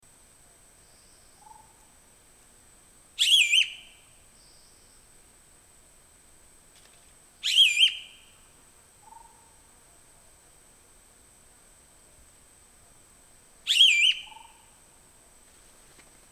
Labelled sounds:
Large Cuckooshrike (Coracina macei)
- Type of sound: call
- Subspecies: siamensis
- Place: Sangkrous Preychheu Community Forest, Cambodia
- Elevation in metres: 60
- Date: 2010-11-13 09:55
- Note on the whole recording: This is the second part of a longer recording...XC87959 is the first part